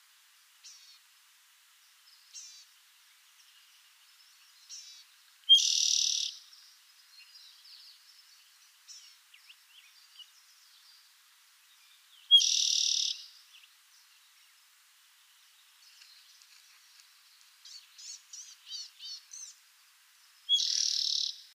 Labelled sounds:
Spotted Towhee (Pipilo maculatus)
- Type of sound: song